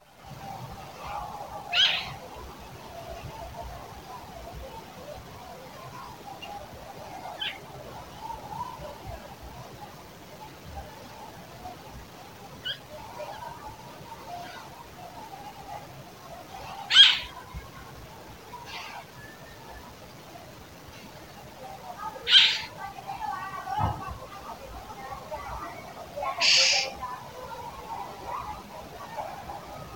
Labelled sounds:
Indian Golden Oriole (Oriolus kundoo)
- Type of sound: alarm call, call
- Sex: male, uncertain
- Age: adult, uncertain
- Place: Parbhani, Parbhani, Maharashtra, India
- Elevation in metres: 400
- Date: 2021-12-14 17:00